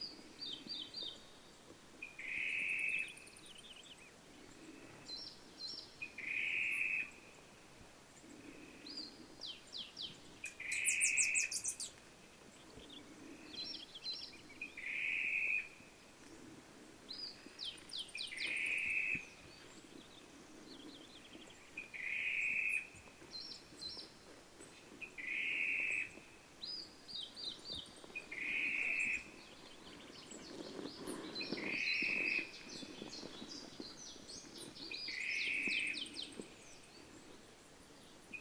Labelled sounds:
Panao Antpitta (Grallaria oneilli)
- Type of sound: song?